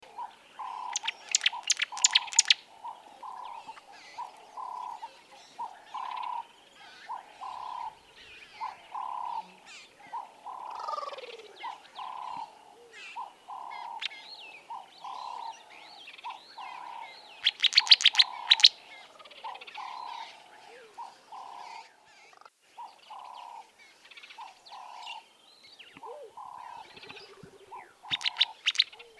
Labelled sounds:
Grey-backed Camaroptera (Camaroptera brevicaudata)
- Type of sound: song
- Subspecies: griseigula
- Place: Ndutu Safari Lodge, Ngorongoro, Arusha Region, Tanzania
- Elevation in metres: 1600
- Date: 2017-11-05 06:39